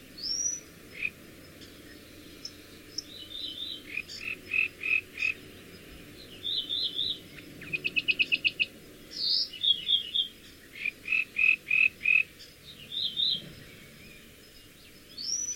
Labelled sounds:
Firethroat (Calliope pectardens)
- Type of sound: song